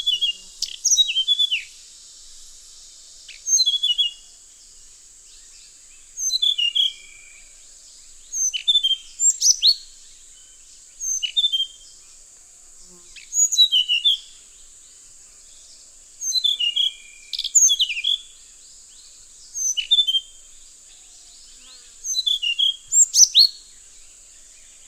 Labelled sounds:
Blue-throated Blue Flycatcher (Cyornis rubeculoides)
- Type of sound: song